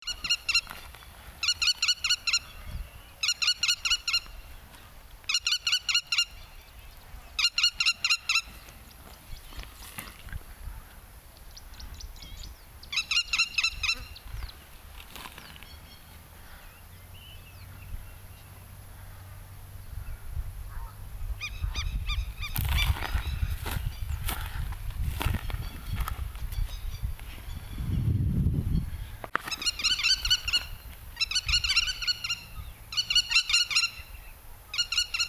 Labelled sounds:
African Wattled Lapwing (Vanellus senegallus)
- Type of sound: call, flight call
- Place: Roodeplaatdam NR, Pretoria, Gauteng, South Africa
- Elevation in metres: 1200
- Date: 2018-11-22 11:00